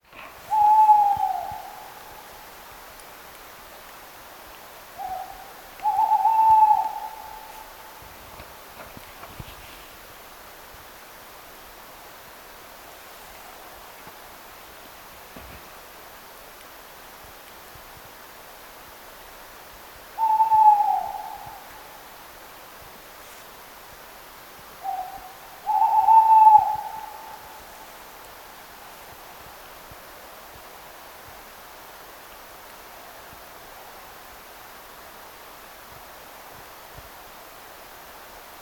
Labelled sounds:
Tawny Owl (Strix aluco)
- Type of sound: song
- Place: Oslättfors, Gävle Municipality, Gävleborgs län, Sweden
- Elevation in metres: 70
- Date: 2024-03-09 19:00